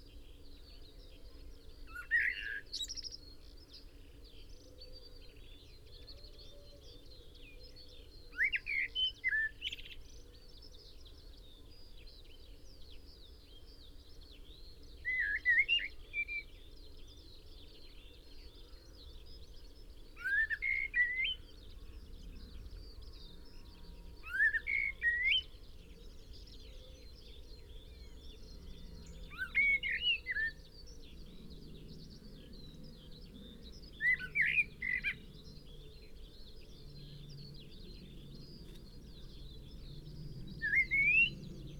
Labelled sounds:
Common Blackbird (Turdus merula)
- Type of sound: song